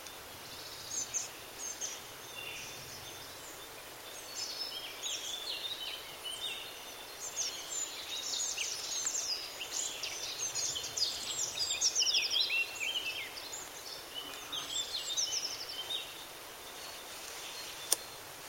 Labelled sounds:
Eurasian Blackcap (Sylvia atricapilla)
- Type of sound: song